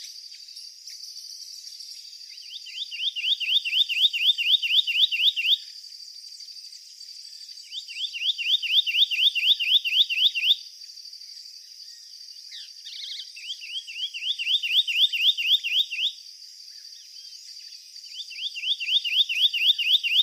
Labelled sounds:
Lemon-chested Greenlet (Hylophilus thoracicus)
- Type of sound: song
- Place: Reserva Ecológica de Guapi Açu (REGUA), RJ, Brazil
- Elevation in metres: 30
- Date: 2015-11-01 07:30